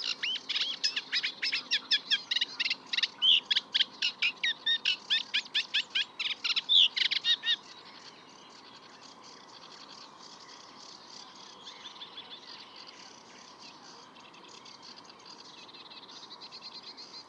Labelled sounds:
Eurasian Reed Warbler (Acrocephalus scirpaceus)
- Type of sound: song